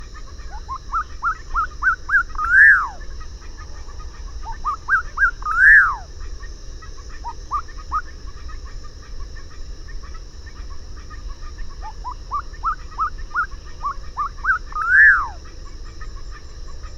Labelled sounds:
Pauraque (Nyctidromus albicollis)
- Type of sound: song
- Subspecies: yucatanensis
- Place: Minatitlán, Minatitlán, Veracruz, Mexico
- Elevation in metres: 30
- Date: 2019-02-07 20:00